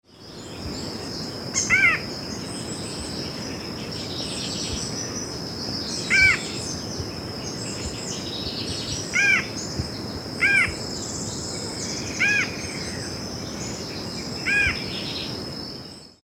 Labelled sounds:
Variable Antshrike (Thamnophilus caerulescens)
- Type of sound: call
- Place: Argentina Jujuy: PN Calilegua: Aguas Negras, Argentina
- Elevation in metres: 600
- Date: 2000-02-24 09:30